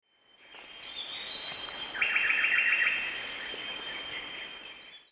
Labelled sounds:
Bocage's Bushshrike (Chlorophoneus bocagei)
- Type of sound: call
- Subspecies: jacksoni
- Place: Main Road, Kakamega Forest, Kenya
- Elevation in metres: 1600
- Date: 2018-11-11 11:30